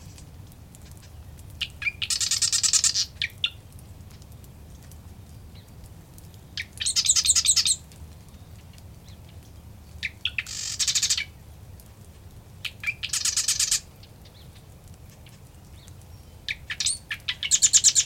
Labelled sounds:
Marsh Wren (Cistothorus palustris)
- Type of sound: song
- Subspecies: aestuarinus
- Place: Rush Ranch Open Space, Solano County, California, United States
- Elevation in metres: 0
- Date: 2017-03-11 08:30